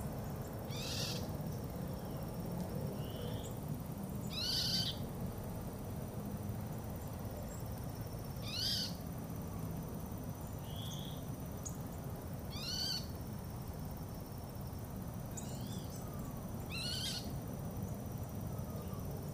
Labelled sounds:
Orange-billed Nightingale-Thrush (Catharus aurantiirostris)